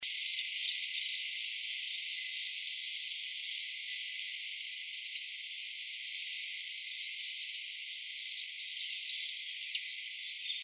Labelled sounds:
Blue-and-white Swallow (Pygochelidon cyanoleuca)
- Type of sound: song
- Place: Piamonte, Piamonte, Cauca, Colombia
- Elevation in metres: 320
- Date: 2021-06-09 06:00